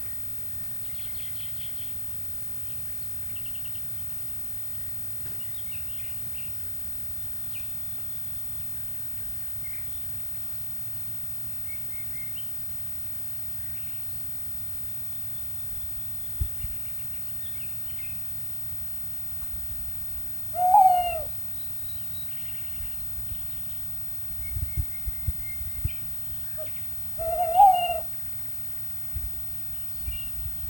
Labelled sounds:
Tawny Owl (Strix aluco)
- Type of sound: song